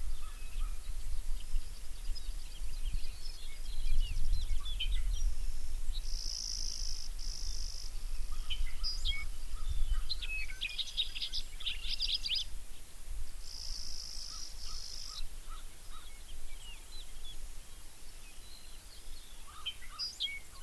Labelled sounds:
Bobolink (Dolichonyx oryzivorus)
- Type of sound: song